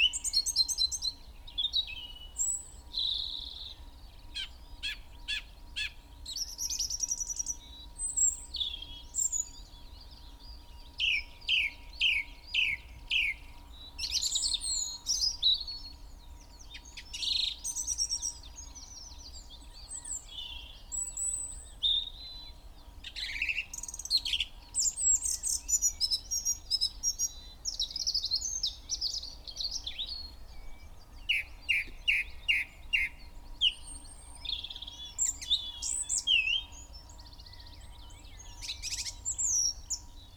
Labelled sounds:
Song Thrush (Turdus philomelos)
- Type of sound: song